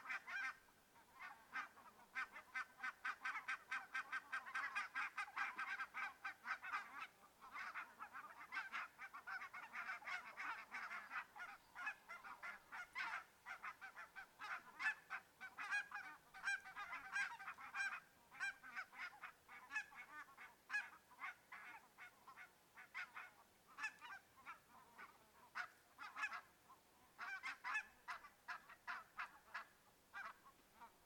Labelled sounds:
Barnacle Goose (Branta leucopsis)
- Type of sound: call